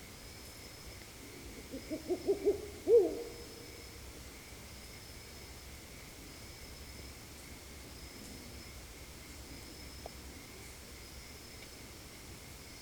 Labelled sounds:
Black-banded Owl (Strix huhula)